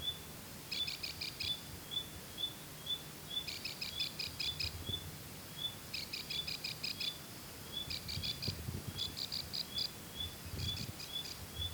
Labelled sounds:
Drakensberg Prinia (Prinia hypoxantha)
- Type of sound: call
- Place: Howick, Indlovu DC, KwaZulu-Natal, South Africa
- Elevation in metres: 1300
- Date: 2018-12-25 06:30